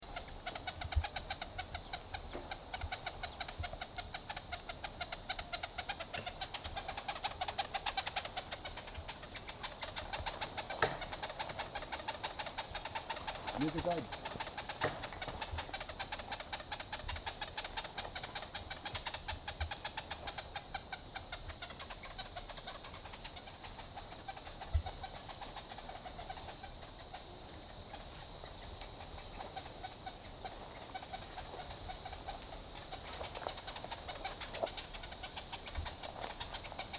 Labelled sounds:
Greater Honeyguide (Indicator indicator)
- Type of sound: call
- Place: Majune, Niassa Province, Mozambique
- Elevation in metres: 300
- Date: 2018-11-01 01:30